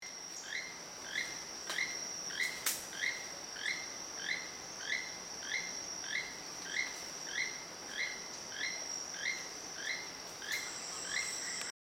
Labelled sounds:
Keel-billed Toucan (Ramphastos sulfuratus)
- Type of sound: song
- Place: Río Santiago Nature Resort, Masica, Atlántida, Honduras
- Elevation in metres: 160
- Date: 2014-01-01 06:00
- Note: Highly disturbed, second growth humid forest with many very tall trees (around a lodge)